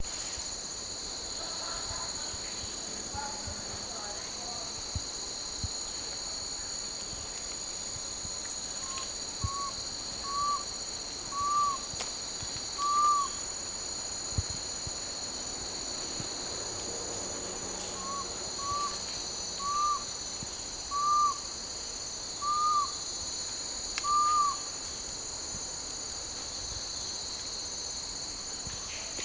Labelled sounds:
Red-chested Owlet (Glaucidium tephronotum)
- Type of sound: call
- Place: Nyungwe Forest, Rwanda
- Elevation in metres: 2200
- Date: 2012-01-29 17:00